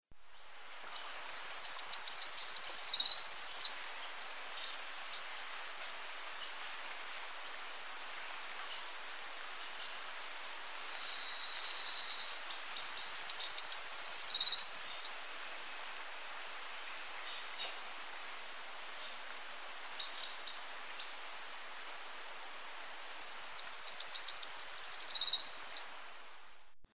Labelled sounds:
Tropical Parula (Setophaga pitiayumi)
- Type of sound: song
- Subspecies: pacifica
- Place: Pichincha: Mindo area, Ecuador
- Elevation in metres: 1200